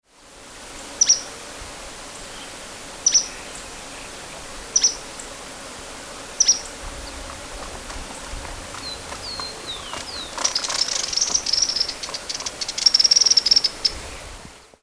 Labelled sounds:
Sooty Tyrannulet (Serpophaga nigricans)
- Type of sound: call
- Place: Acambuco, Tartagal, Salta, Argentina
- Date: 2005-07-10